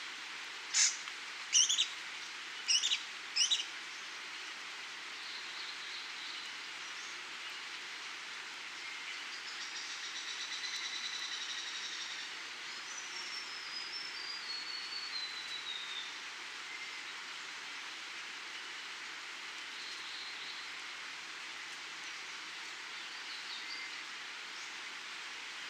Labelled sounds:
Serra do Mar Tyrannulet (Phylloscartes difficilis)
- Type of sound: song